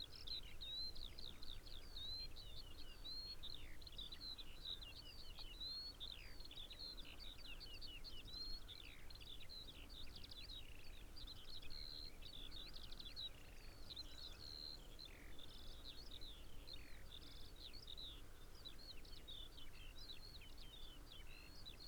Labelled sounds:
Eurasian Skylark (Alauda arvensis)
- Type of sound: song